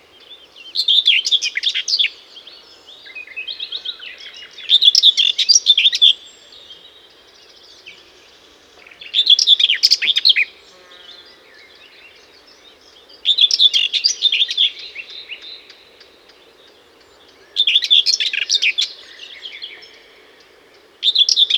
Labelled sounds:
Common Whitethroat (Curruca communis)